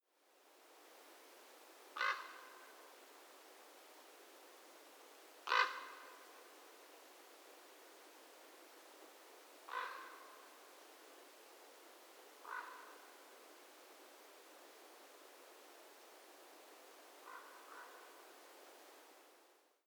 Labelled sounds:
Northern Raven (Corvus corax)
- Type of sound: flight call
- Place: Gmina Ustrzyki Dolne (near Brzegi Dolne), bieszczadzki, Województwo podkarpackie, Poland
- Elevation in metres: 440
- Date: 2020-07-22 14:30